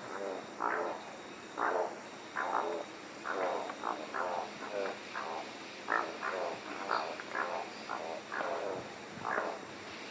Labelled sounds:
Gould's Toucanet (Selenidera gouldii)
- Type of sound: calls